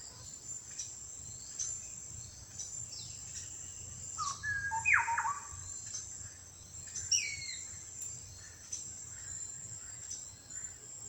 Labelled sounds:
Black-bellied Wren (Pheugopedius fasciatoventris)